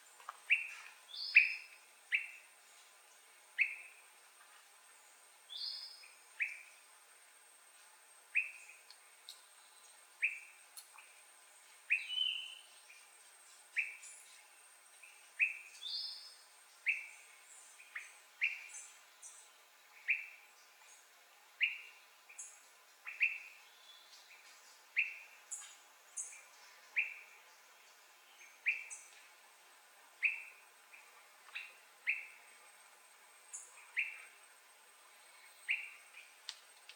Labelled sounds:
Swainson's Thrush (Catharus ustulatus)
- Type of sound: call